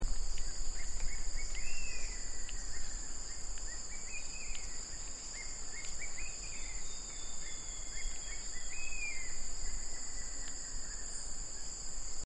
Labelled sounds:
Black Hawk-Eagle (Spizaetus tyrannus)
- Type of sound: call
- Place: Manu Learning Center, Madre de Dios, Peru
- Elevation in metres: 500
- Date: 2011-06-23 11:20